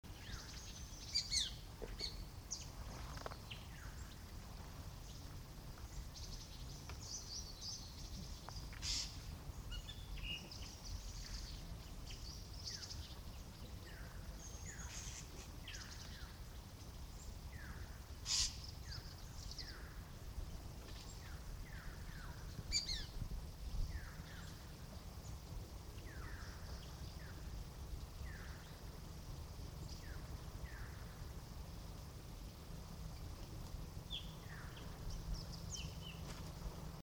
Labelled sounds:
White-bellied Drongo (Dicrurus caerulescens)
- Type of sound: call
- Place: Thakurdwara, Bardiya, Nepal
- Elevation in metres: 180
- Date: 2017-01-07 11:38